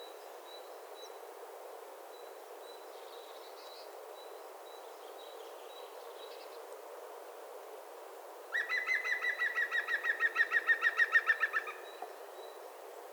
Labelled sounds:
European Green Woodpecker (Picus viridis)
- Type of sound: song